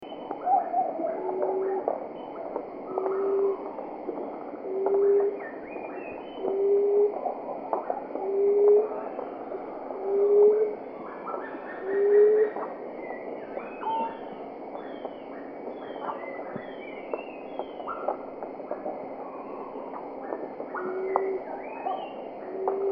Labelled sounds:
Common Emerald Dove (Chalcophaps indica)
- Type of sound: song
- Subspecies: indica
- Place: Tambun, West Dumoga, North Sulawesi, Indonesia
- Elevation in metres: 160
- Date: 2017-08-10 17:49